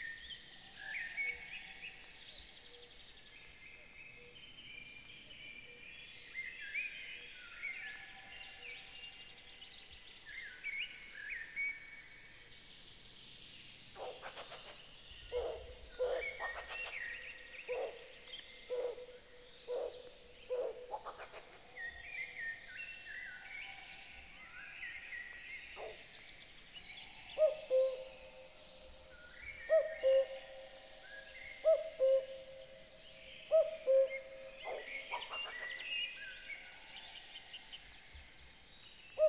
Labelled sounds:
Common Cuckoo (Cuculus canorus)